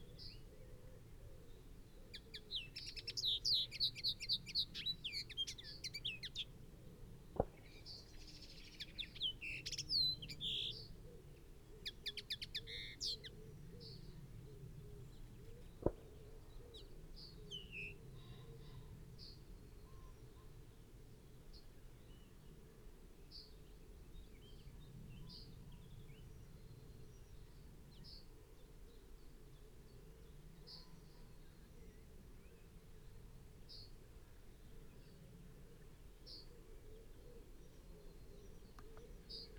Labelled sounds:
Common Linnet (Linaria cannabina)
- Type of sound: song